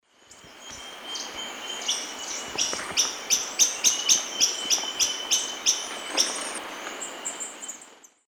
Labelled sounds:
Montane Foliage-gleaner (Anabacerthia striaticollis)
- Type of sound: song?
- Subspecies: montana
- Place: Napo: upper Cordillera de los Huacamayos, Ecuador
- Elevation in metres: 1900